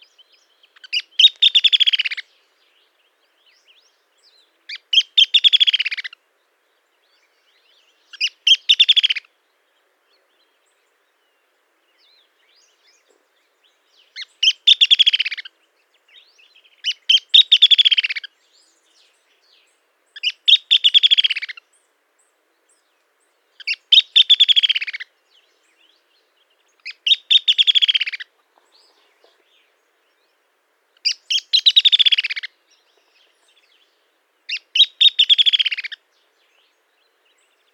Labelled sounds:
Creamy-crested Spinetail (Cranioleuca albicapilla)
- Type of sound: song